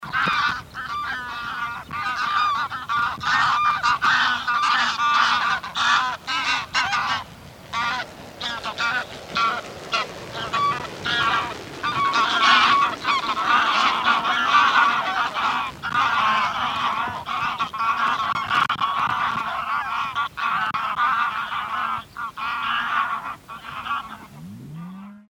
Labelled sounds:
Greylag Goose (Anser anser)
- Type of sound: flight call
- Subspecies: anser
- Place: Hallands Väderö, Sweden
- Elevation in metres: 5
- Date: 2023-05-19 10:12
- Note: flock of 40 in flight